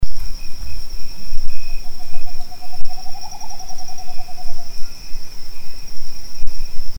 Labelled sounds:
Black-capped Screech Owl (Megascops atricapilla)
- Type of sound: song
- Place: Capão Bonito, Capão Bonito, São Paulo, Brazil
- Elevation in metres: 800
- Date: 2014-08-03 20:04